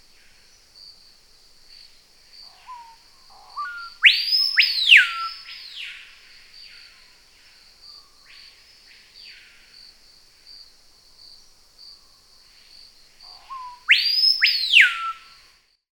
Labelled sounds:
Screaming Piha (Lipaugus vociferans)
- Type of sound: song